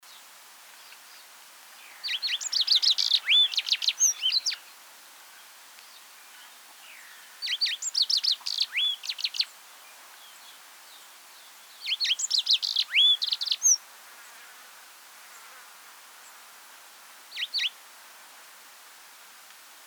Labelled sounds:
Brimstone Canary (Crithagra sulphurata)
- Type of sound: song
- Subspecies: sulphurata
- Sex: male
- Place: Kwaa ttu camp, Swartland Local Municipality, West Coast DC, Western Cape, South Africa
- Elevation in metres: 80
- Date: 2019-10-20 12:39